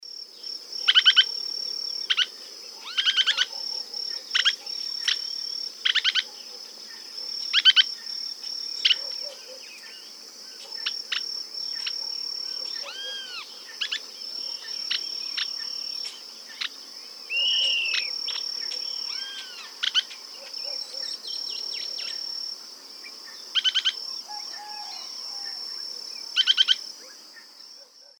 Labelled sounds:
Cinereous-breasted Spinetail (Synallaxis hypospodia)
- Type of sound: call, song
- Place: Sao Francisco do Conde, Bahia, Brazil
- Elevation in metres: 10
- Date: 2001-11-25 05:13
- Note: Beside Rio Traripe. At first in long grass, then in bushes near mangroves